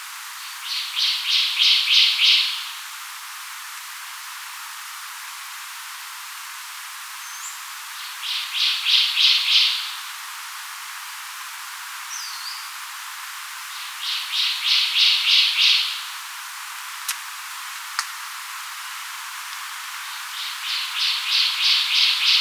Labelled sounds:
Evergreen Forest Warbler (Bradypterus lopezi)
- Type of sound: song